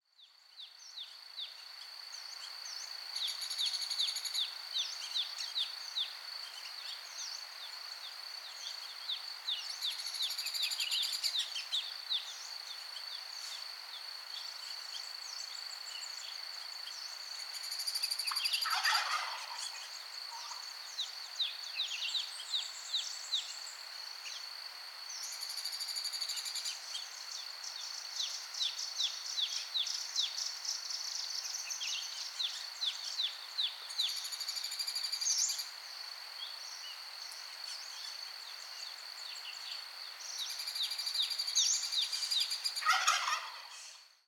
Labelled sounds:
Grey-capped Pygmy Woodpecker (Yungipicus canicapillus)
- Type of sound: call
- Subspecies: delacouri
- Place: Gung Ré, Di Linh District, Lam Dong, Vietnam
- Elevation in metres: 1000
- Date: 2024-01-04 07:00